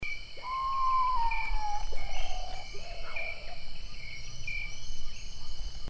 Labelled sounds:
Common Potoo (Nyctibius griseus)
- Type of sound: song
- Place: Reserva Ecológica de Guapi Açu (REGUA), RJ, Brazil
- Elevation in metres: 30
- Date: 2014-10-14 04:55
- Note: Hoarse song from bird adjacent to wetlands right along trail